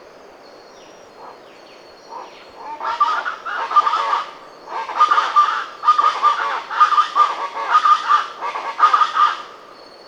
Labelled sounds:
Speckled Chachalaca (Ortalis guttata)
- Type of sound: song